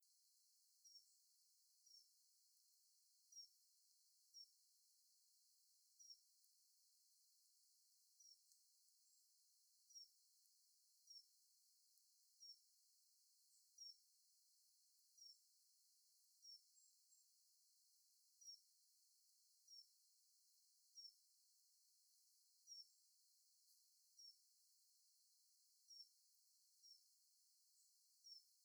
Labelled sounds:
Dunnock (Prunella modularis)
- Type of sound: call
- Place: Battaglia Terme, Provincia di Padova, Veneto, Italy
- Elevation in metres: 10
- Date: 2016-11-12 15:30